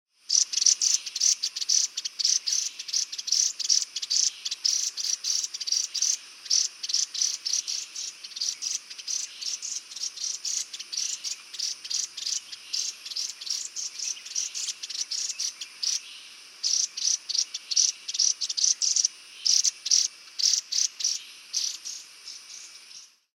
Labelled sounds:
Yellow-bellied Warbler (Abroscopus superciliaris)
- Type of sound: call
- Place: Base of Old road to Fraser's Hill. The Gap, Pahang, Malaysia
- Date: 2014-05-28 10:00